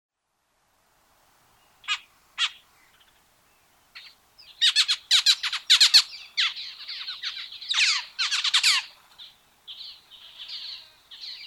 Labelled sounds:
Austral Blackbird (Curaeus curaeus)
- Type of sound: call
- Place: Parque Nacional Lanin (Termas de Epulaufquen), Neuquen, Argentina
- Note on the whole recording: Typical group calls